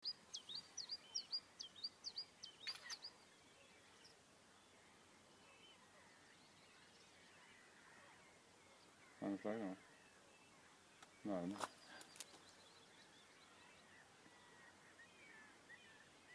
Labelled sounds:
Common Chiffchaff (Phylloscopus collybita)
- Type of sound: song
- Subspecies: tristis
- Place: Svenska Högarna, Sweden
- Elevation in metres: 10
- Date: 2014-05-18 10:00
- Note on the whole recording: Id not confirmed yet